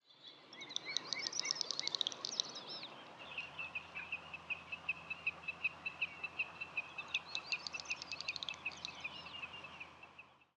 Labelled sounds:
Great Snipe (Gallinago media)
- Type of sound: song
- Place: Brånsjön, Vännäs, Västerbotten County, Sweden
- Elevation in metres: 70
- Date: 2023-05-13 01:00